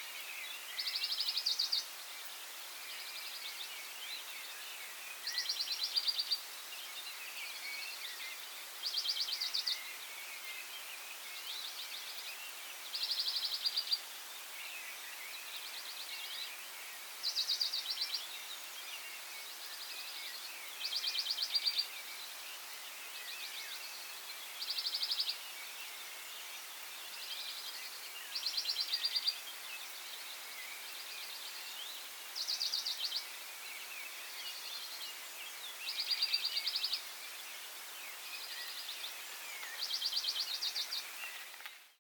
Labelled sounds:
Western Bonelli's Warbler (Phylloscopus bonelli)